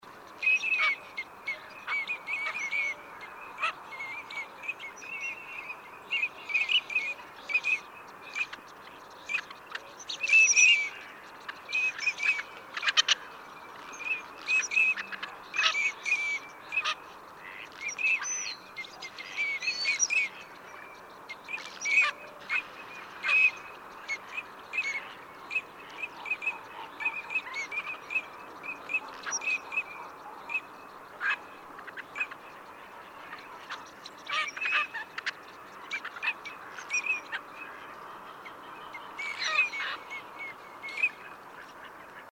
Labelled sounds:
Eurasian Teal (Anas crecca)
- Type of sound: call
- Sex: female, male
- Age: adult
- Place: Estany d'Ivars-Vilasana, El Pla d'Urgell, Catalunya, Spain
- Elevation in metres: 240
- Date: 2023-01-02 09:30
- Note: Birds in a flock, about 25 individuals mainly males